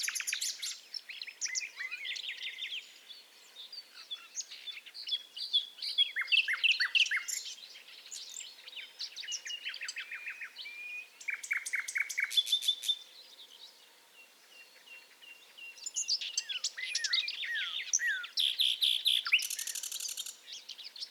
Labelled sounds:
Common Nightingale (Luscinia megarhynchos)
- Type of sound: song